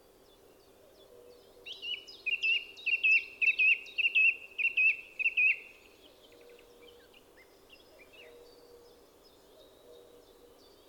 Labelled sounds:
Song Thrush (Turdus philomelos)
- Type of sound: song